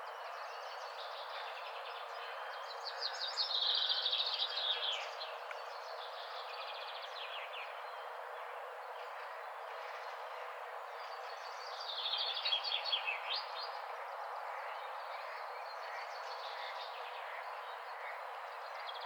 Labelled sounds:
Common Chaffinch (Fringilla coelebs)
- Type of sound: song